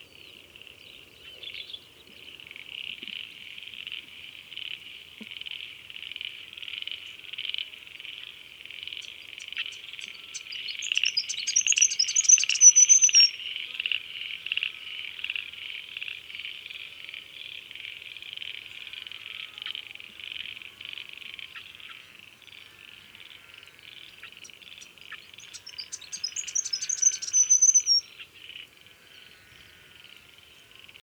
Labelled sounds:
Grey Fantail (Rhipidura albiscapa)
- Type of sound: song